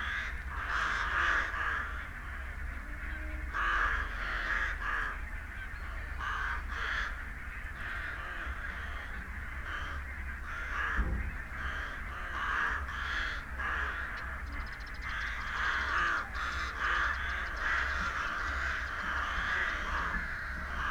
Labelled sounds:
Rook (Corvus frugilegus)